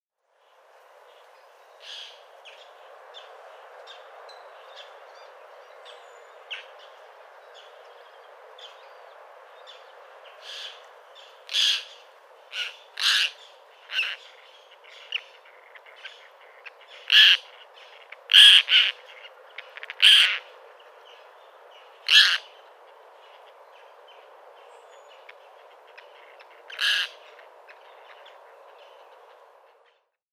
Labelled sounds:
Roseate Tern (Sterna dougallii)
- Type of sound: flight call
- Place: Marathon, Monroe, Florida, United States
- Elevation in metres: 0
- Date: 2013-06-13 11:47
- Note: several birds flying around building